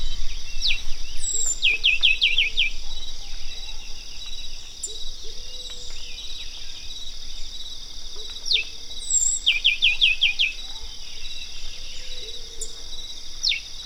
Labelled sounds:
Green-backed Sparrow (Arremonops chloronotus)
- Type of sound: song
- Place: Pooks Hill Lodge (near Springfield), Cayo District, Belize
- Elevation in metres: 90
- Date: 2023-04-22 05:23